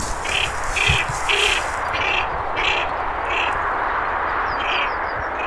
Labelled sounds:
Common Pochard (Aythya ferina)
- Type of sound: flight call
- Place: Great Yarmouth District, Norfolk, England, United Kingdom
- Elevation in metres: 0
- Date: 2017-04-14 08:00